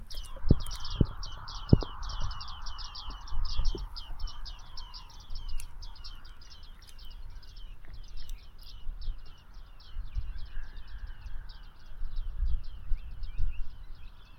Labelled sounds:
Bearded Reedling (Panurus biarmicus)
- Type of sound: flight call
- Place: Gmina Świątki, olsztyński, Warmińsko-Mazurskie, Poland
- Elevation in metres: 110
- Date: 2020-11-08 11:30